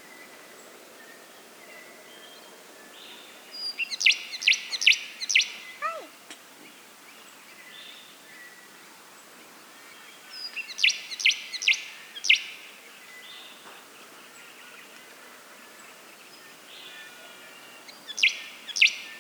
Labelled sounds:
Common Square-tailed Drongo (Dicrurus ludwigii)
- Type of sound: song